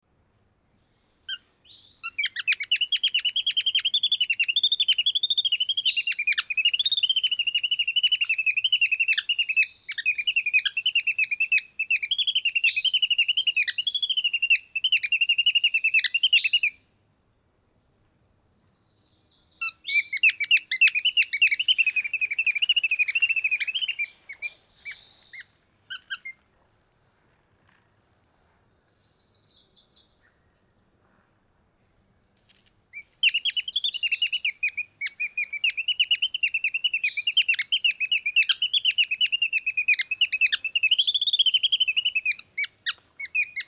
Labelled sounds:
Grey-collared Becard (Pachyramphus major)
- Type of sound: call
- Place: Volcan Nieve, Jalisco, Mexico
- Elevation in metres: 3000
- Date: 2016-06-10 08:20
- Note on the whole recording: agitated twitter calls from the same bird as in XC330597, in response to playback